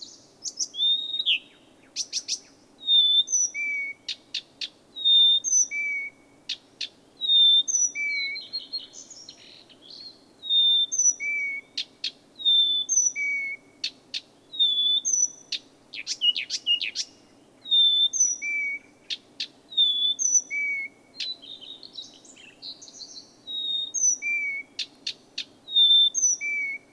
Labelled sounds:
Blyth's Reed Warbler (Acrocephalus dumetorum)